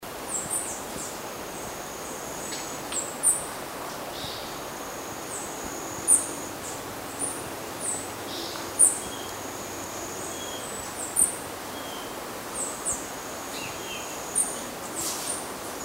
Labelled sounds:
Bananaquit (Coereba flaveola)
- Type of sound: call
- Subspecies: mexicana
- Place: Country Inn & Suites, Panama City, Panama
- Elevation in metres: 01
- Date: 2009-01-17